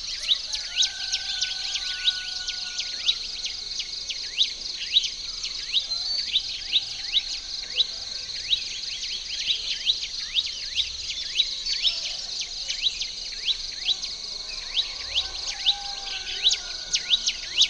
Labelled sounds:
Common Tailorbird (Orthotomus sutorius)
- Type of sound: song